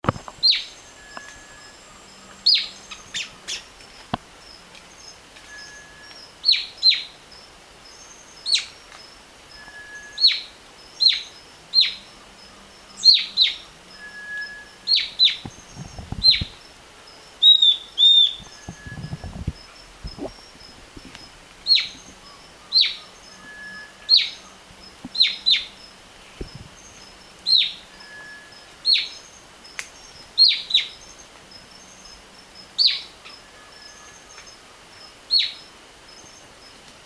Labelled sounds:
Dot-winged Antwren (Microrhopias quixensis)
- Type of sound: call, song
- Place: Cristalino Jungle Lodge-Francisco Trail, Alta Floresta, State of Mato Grosso, Brazil
- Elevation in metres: 260
- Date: 2018-11-07 08:30